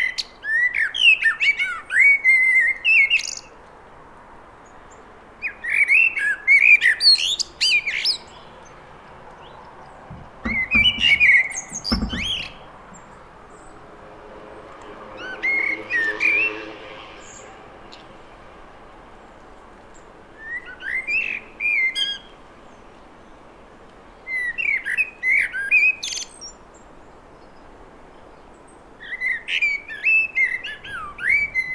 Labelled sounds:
Common Blackbird (Turdus merula)
- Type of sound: song